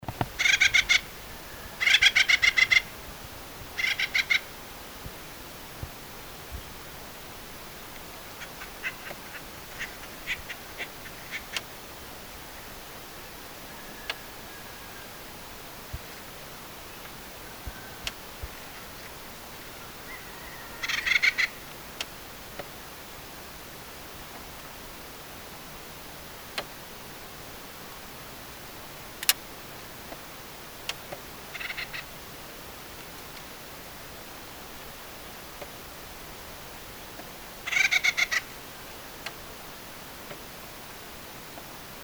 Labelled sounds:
Acorn Woodpecker (Melanerpes formicivorus)
- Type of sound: song
- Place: La Paz, La Paz, Departamento de La Paz, Honduras
- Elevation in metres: 850
- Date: 2019-12-28 08:00